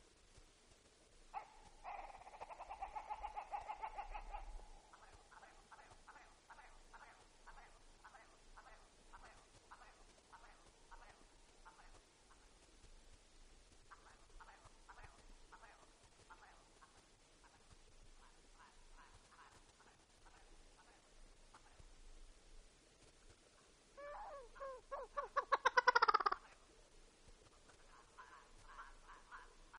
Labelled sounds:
Willow Ptarmigan (Lagopus lagopus)
- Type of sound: call